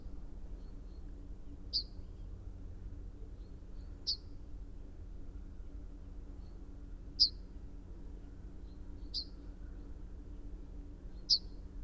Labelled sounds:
Yellowhammer (Emberiza citrinella)
- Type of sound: call
- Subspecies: citrinella
- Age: adult
- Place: Ryedale District, (near Helperthorpe), North Yorkshire, England, United Kingdom
- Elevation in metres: 80
- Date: 2019-11-18 07:33
- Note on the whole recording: Yellowhammer call ... parabolic ... not filtered ... background noise